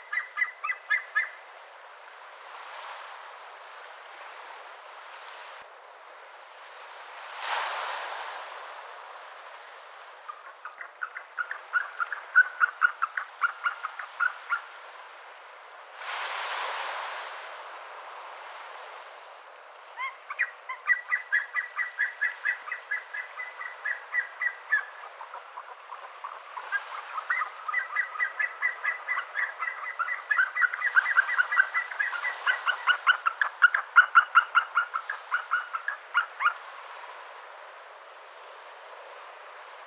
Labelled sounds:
White-tailed Eagle (Haliaeetus albicilla)